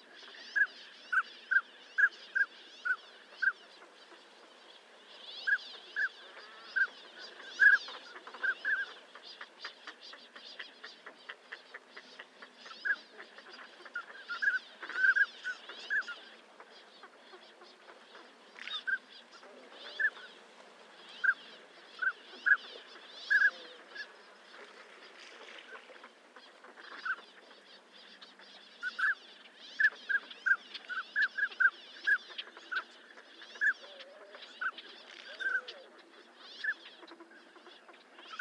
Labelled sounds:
Northern Pintail (Anas acuta)
- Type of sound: call